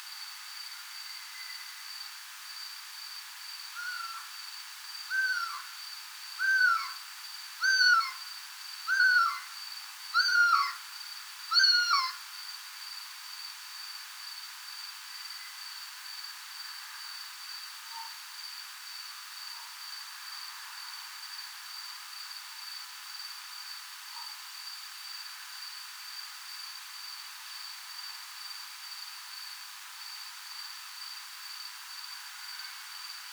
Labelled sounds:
Great Spotted Cuckoo (Clamator glandarius)
- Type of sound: nocturnal flight call
- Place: Aljarafe (near Sanlúcar la Mayor), Sevilla, Andalucía, Spain
- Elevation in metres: 140
- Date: 2023-03-27 04:30
- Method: in the hand